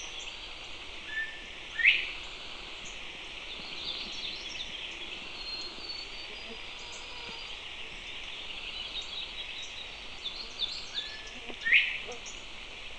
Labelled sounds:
Northern Bobwhite (Colinus virginianus)
- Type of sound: song
- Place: Sequoyah NWR, OK, United States
- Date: 1998-04-10 07:00
- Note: ID certainty 100%. (Archiv. tape 72 side B track 4 seq. A)